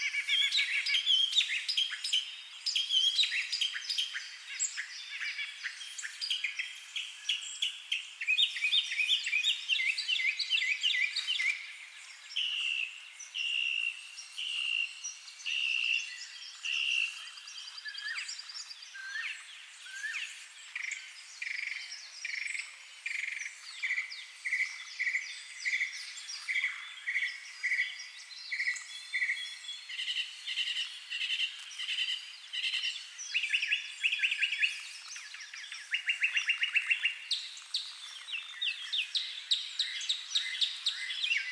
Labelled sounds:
Northern Mockingbird (Mimus polyglottos)
- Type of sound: song